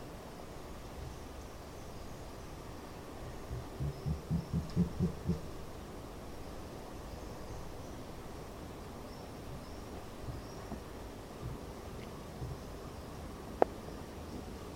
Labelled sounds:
Southern Cassowary (Casuarius casuarius)
- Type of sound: alarm call